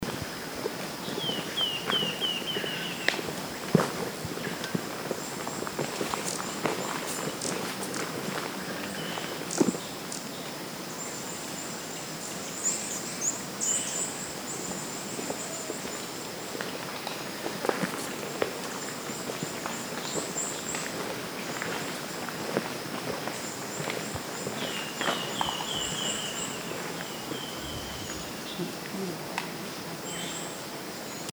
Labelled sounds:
Duida Woodcreeper (Lepidocolaptes duidae)
- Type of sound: song
- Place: Rio Caura south of Maripa, Bolivar, Venezuela
- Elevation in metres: 40
- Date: 2007-01-06 10:30
- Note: Sings at 0:01 and 0:25; another answers in the background at 0:27